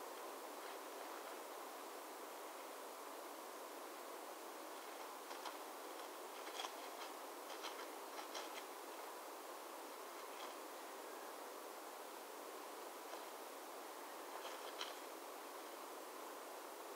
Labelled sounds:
Eurasian Jay (Garrulus glandarius)
- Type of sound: call